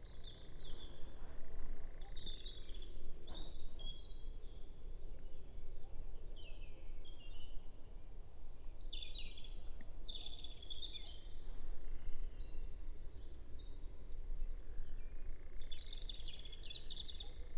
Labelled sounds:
European Nightjar (Caprimulgus europaeus)
- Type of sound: song